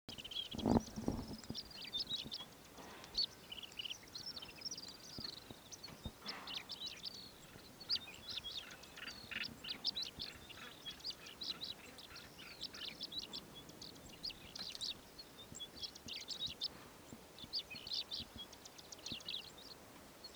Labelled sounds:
Melodious Lark (Mirafra cheniana)
- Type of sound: call, imitation
- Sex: male
- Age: adult
- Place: Klipfontein, Verkeerdevlei area, Bloemfontein, South Africa
- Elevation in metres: 1400
- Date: 2024-01-03 07:30